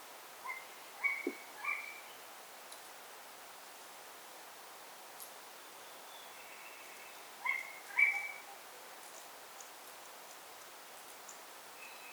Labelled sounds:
Tawny Owl (Strix aluco)